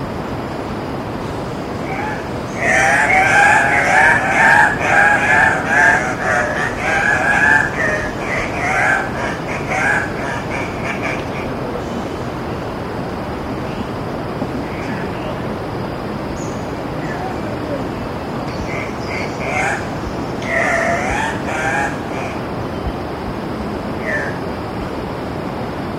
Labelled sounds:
Andean Cock-of-the-rock (Rupicola peruvianus)
- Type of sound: calling at lek